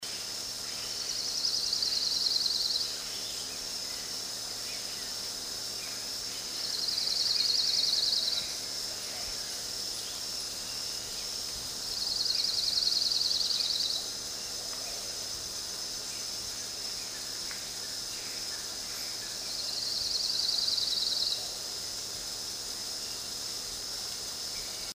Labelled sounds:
Tooth-billed Wren (Odontorchilus cinereus)
- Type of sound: song
- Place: Brazil Novo Progresso, state of Pará., Brazil
- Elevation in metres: 100
- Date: 2008-07-25 10:00